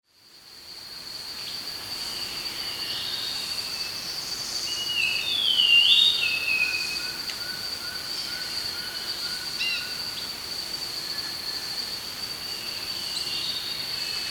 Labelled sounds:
Foothill Schiffornis (Schiffornis aenea)
- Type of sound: song
- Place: Morona-Santiago: w-slope Cord. de Cutucú, Ecuador
- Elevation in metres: 1450
- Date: 2002-08-20 06:55